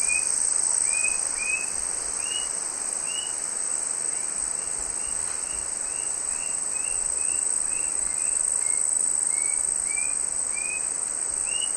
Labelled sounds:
Moluccan Cuckoo (Cacomantis aeruginosus)
- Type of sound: song